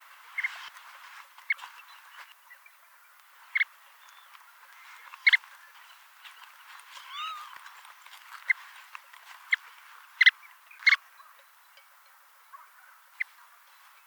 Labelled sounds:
Kentish Plover (Charadrius alexandrinus)
- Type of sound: call
- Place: Letea, Comuna C. A. Rosetti, Județul Tulcea, Romania
- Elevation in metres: 0
- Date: 2014-05-08 16:00